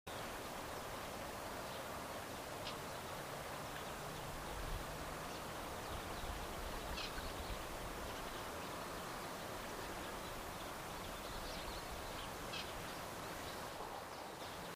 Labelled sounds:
Eurasian Reed Warbler (Acrocephalus scirpaceus)
- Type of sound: call
- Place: corredor del guadaíra, sevilla, andalucía, Spain
- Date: 2015-09-20
- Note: Migrante reponiendo fuerzas. El río Guadaira no es demasiado grande pero sin embargo es un importante corredor migratorio para los paseriformes migratorios. La vegetación que lo rodea es principalemtente de tarays, y más allá hay algunos eriales y cultivos de anuales, además de algunos restos de bosque de ribera